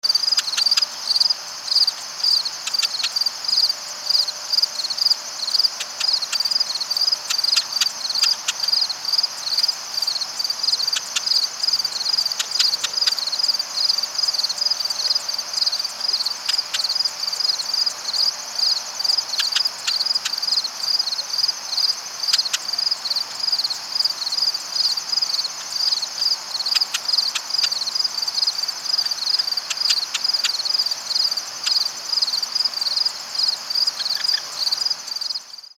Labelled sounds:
Marsh Wren (Cistothorus palustris)
- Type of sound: call
- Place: Dordt College Prairie, Sioux, Iowa, United States
- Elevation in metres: 440
- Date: 2012-08-25 06:30
- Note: Calling from a patch of Typha at the edge of a restored prairie